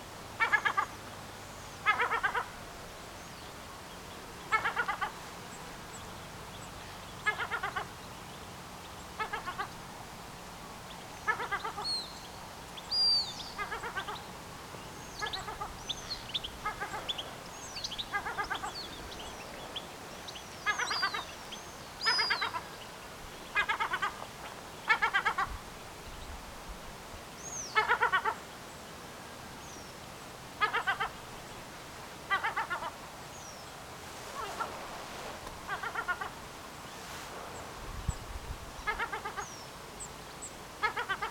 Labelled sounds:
Caspian Gull (Larus cachinnans)
- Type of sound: flight call